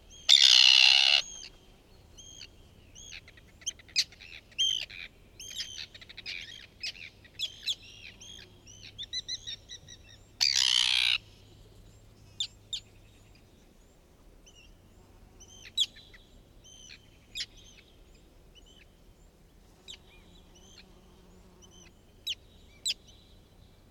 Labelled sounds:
Arctic Tern (Sterna paradisaea)